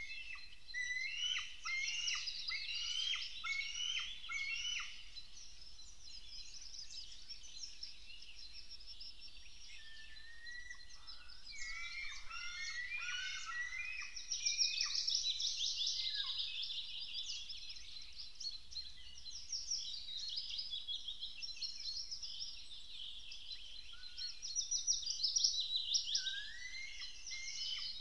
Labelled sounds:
White-tailed Eagle (Haliaeetus albicilla)
- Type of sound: begging call